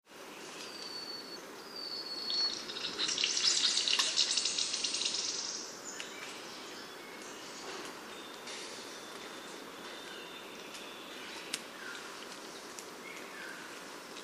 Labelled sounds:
King of Saxony Bird-of-paradise (Pteridophora alberti)
- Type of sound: display
- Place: Yabohema, Baliem Valley, Snow Mountains, Papua, Indonesia
- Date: 2009-07-19